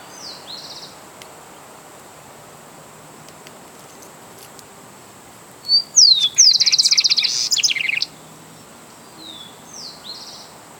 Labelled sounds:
House Wren (Troglodytes aedon)
- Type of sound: song
- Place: Victoria, Entre Ríos, Argentina
- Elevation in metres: 10
- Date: 2017-10-16 12:30